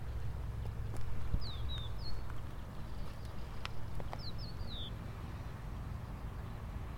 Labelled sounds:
Crested Lark (Galerida cristata)
- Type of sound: song
- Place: Alt Camp (near El Pla de Santa Maria), Tarragona, Catalunya, Spain
- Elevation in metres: 320
- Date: 2020-09-16 07:30